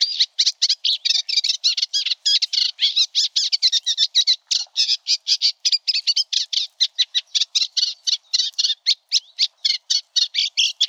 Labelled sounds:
Eurasian Reed Warbler (Acrocephalus scirpaceus)
- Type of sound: song